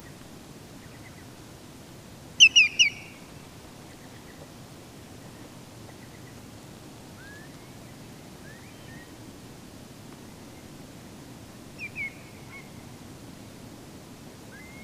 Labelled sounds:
Common Greenshank (Tringa nebularia)
- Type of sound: nocturnal flight call
- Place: Ireland (near Ballyvoge), Cork, County Cork, Ireland
- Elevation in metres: 50
- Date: 2021-09-01 03:00